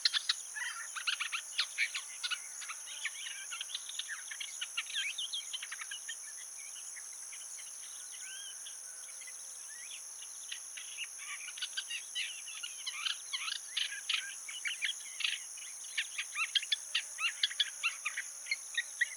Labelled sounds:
Thick-billed Warbler (Arundinax aedon)
- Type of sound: song